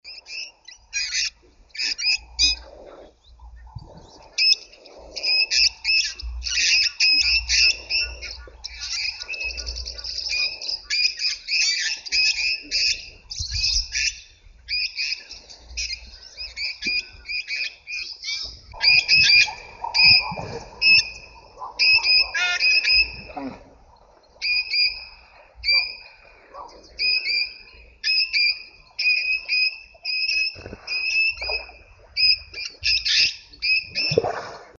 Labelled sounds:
Brown-necked Parrot (Poicephalus fuscicollis)
- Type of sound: call
- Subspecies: suahelicus
- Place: South Luangwa National Park, Zambia
- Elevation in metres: 510
- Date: 2003-07-03 07:00